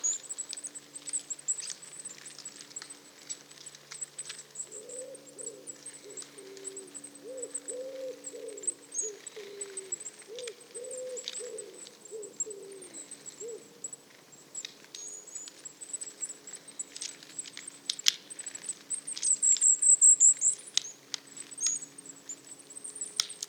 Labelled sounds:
Goldcrest (Regulus regulus)
- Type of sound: call, flight call
- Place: Saint-Léger-en-Yvelines, Yvelines, Île-de-France, France
- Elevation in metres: 130
- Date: 2021-01-10 08:00